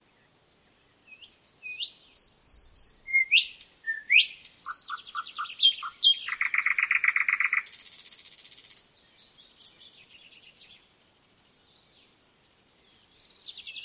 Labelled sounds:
Thrush Nightingale (Luscinia luscinia)
- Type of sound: song
- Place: Estonia (Alam-Pedja river - observation tower), Estonia
- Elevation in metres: 28
- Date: 2011-06-11 09:45